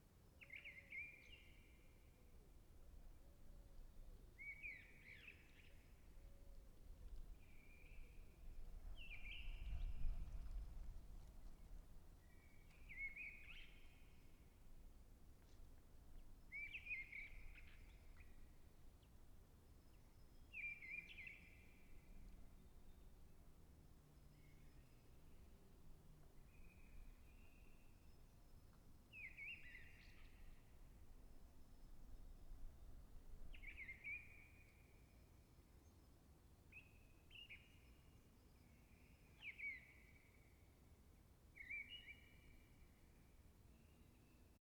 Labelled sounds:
Mistle Thrush (Turdus viscivorus)
- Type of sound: song